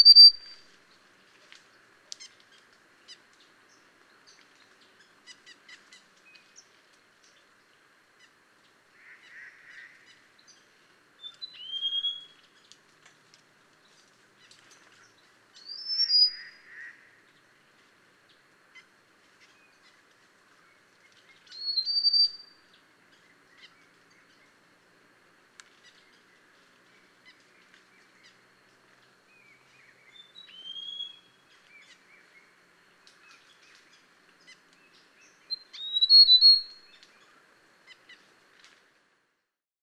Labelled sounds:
Mountain Tailorbird (Phyllergates cucullatus)
- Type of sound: song